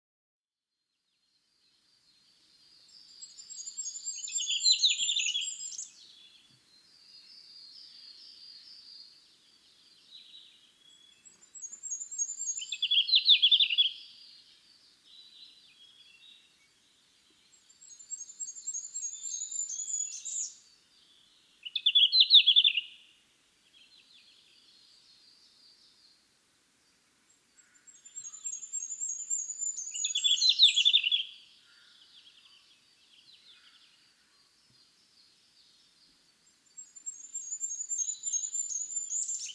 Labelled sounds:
Red-flanked Bluetail (Tarsiger cyanurus)
- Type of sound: song
- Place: Mount Fuji east side, Japan
- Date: 2015-05-20 6:30